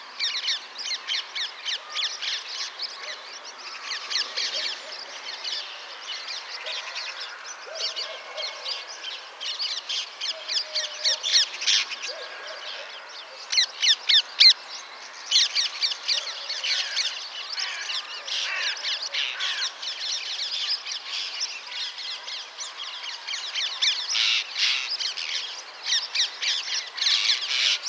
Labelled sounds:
Rose-ringed Parakeet (Psittacula krameri)
- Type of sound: flight call
- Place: Gif-sur-Yvette, Essonne, Île-de-France, France
- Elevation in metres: 70
- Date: 2019-12-29 08:00